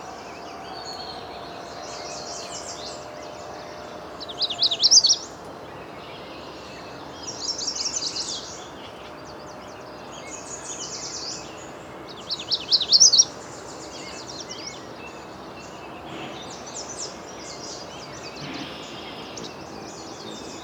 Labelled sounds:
Magnolia Warbler (Setophaga magnolia)
- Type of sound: song